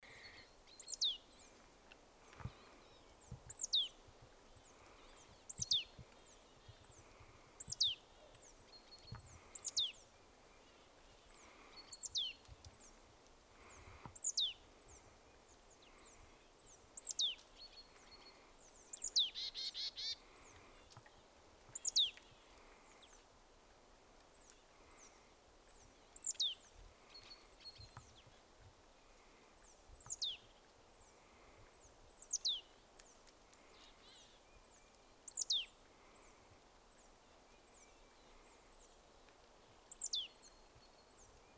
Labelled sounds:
Marsh Tit (Poecile palustris)
- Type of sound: call
- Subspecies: palustris
- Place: Ötz, Stubaier Alpen, Tirol, Austria
- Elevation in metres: 850
- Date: 2011-02-23 12:45
- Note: Erroniously posted first as Poecile montanus, fixed now; bird seen